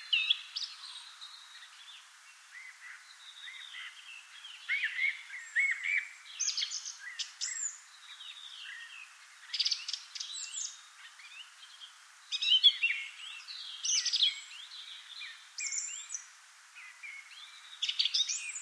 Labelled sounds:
Song Thrush (Turdus philomelos)
- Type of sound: song